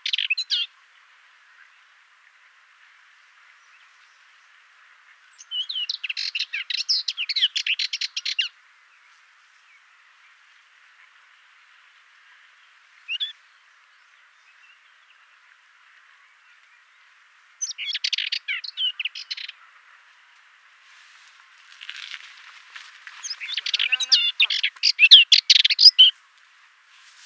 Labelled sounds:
Sardinian Warbler (Curruca melanocephala)
- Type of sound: song